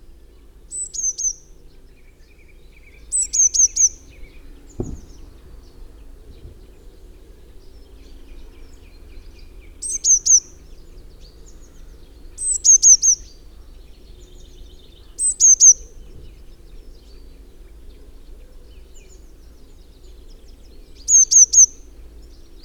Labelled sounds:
Eurasian Blue Tit (Cyanistes caeruleus)
- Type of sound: call